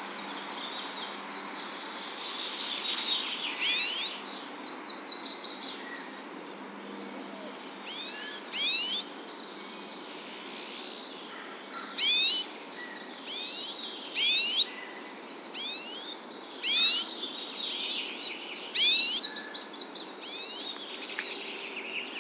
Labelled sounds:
Pine Siskin (Spinus pinus)